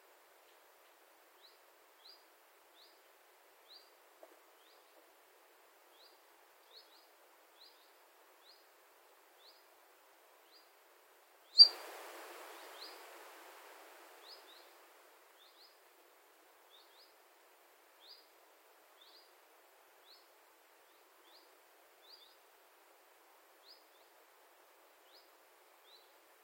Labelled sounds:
Common Chiffchaff (Phylloscopus collybita)
- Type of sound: call